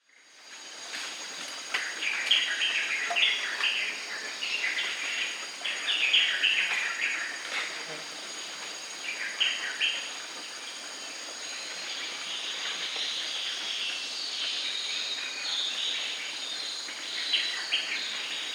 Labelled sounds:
Olive-winged Bulbul (Pycnonotus plumosus)
- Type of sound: song
- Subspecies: plumosus
- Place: Ulu Muda, Kedah (nr Earth Lodge), Malaysia
- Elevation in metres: 120
- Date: 2018-03-21 08:30